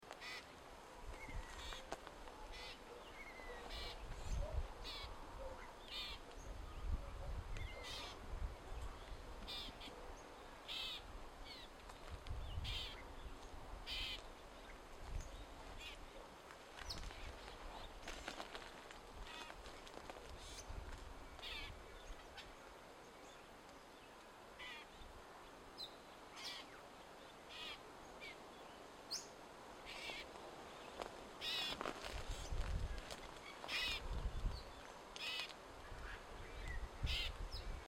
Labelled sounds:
Crested Shriketit (Falcunculus frontatus)
- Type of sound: call
- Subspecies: frontatus
- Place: Aldinga Beach, South Australia, Australia
- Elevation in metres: 20
- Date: 2014-01-25 16:00
- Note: An adult bird and a juvenile calling to each other